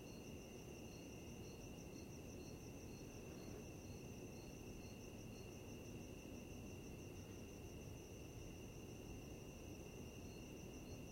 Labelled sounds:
Great Horned Owl (Bubo virginianus)
- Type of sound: begging call